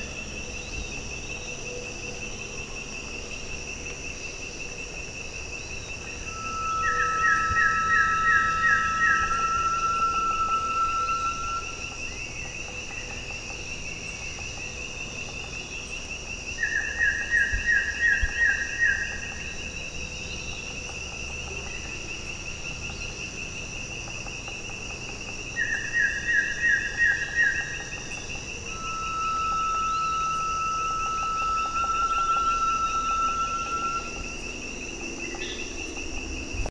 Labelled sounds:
Brazilian Tinamou (Crypturellus strigulosus)
- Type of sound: song